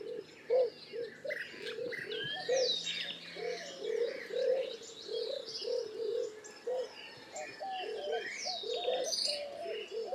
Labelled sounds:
Russet-crowned Motmot (Momotus mexicanus)